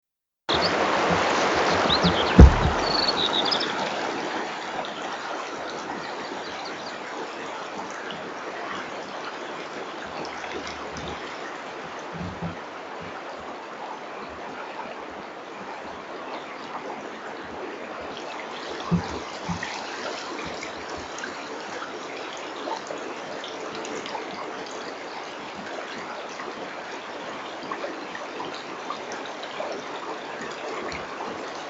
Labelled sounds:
Black Redstart (Phoenicurus ochruros)
- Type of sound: song
- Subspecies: phoenicuroides
- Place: Chinese Tien Shan, Xinjiang N 42.54.51 E 86.15.14, China
- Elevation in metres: 2370
- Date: 2011-05-11